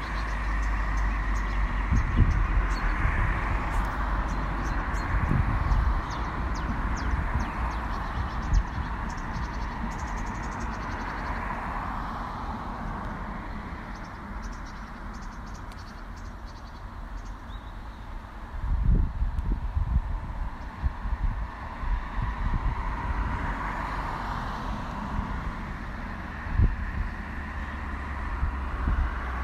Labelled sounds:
Marsh Warbler (Acrocephalus palustris)